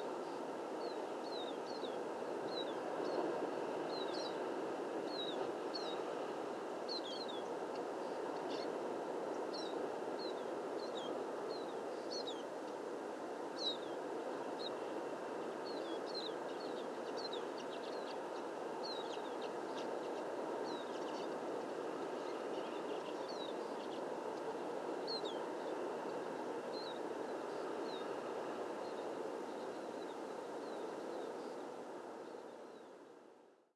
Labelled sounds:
Eurasian Siskin (Spinus spinus)